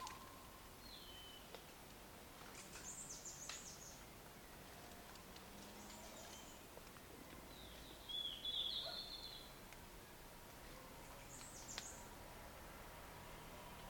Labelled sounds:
Longuemare's Sunangel (Heliangelus clarisse)
- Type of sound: song
- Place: Gachantivá, Boyacá, Colombia
- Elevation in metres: 2500
- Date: 2019-08-04 06:45